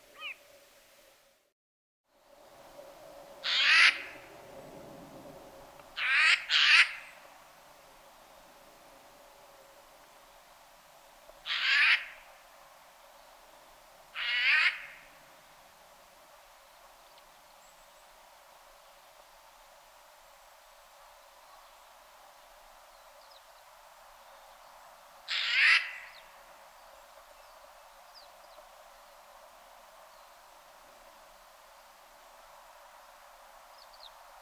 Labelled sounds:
Eurasian Jay (Garrulus glandarius)